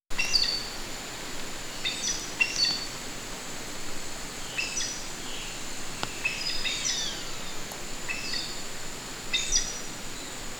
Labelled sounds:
Chestnut-eared Aracari (Pteroglossus castanotis)
- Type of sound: call, song
- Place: Bosque de Guaduas - Finca Cuernavaca / Morelia, Caquetá, Colombia
- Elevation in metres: 240
- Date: 2023-08-27 08:00